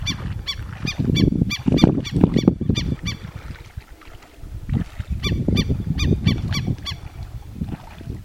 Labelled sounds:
African Wattled Lapwing (Vanellus senegallus)
- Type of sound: call
- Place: Choma, Southern, Zambia
- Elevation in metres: 1400
- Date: 2015-02-11 09:00
- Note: Calls given in flight